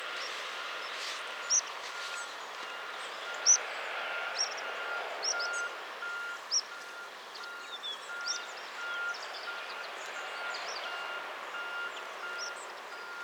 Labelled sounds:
Water Pipit (Anthus spinoletta)
- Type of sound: flight call
- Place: Lège-Cap-Ferret, Gironde, Nouvelle-Aquitaine, France
- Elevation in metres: 10
- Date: 2019-10-27 08:00